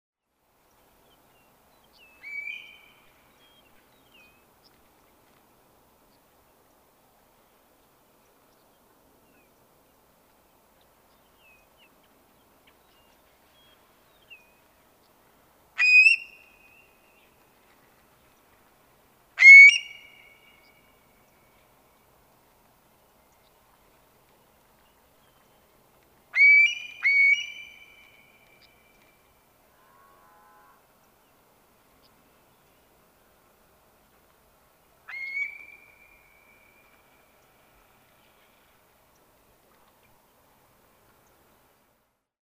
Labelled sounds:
Long-billed Curlew (Numenius americanus)
- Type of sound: flight call
- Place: Old Port Isabel Rd, Port Isabel, Cameron County, Texas, United States
- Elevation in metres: 0
- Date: 2017-12-13 07:16